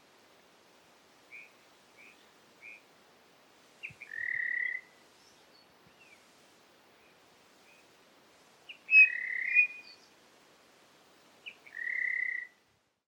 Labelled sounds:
Brubru (Nilaus afer)